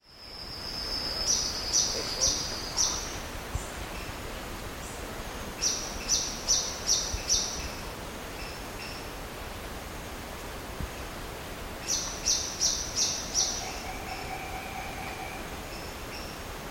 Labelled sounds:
Brown Violetear (Colibri delphinae)
- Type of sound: song
- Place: La Escalera, Bolívar, Venezuela
- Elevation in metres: 1400
- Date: 2015-02-10 14:30